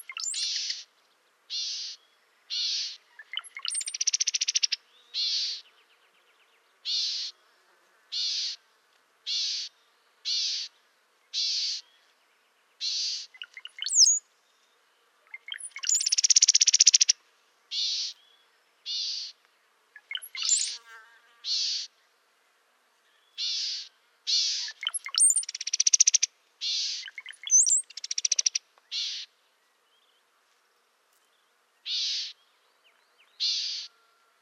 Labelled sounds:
Black-tailed Gnatcatcher (Polioptila melanura)
- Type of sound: scold